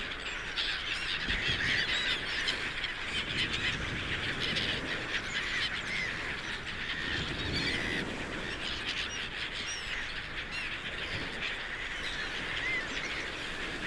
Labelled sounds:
Black-headed Gull (Chroicocephalus ridibundus)